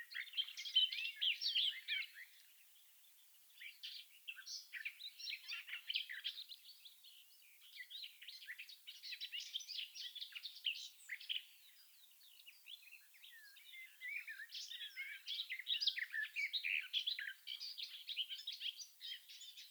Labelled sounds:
Garden Warbler (Sylvia borin)
- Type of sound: song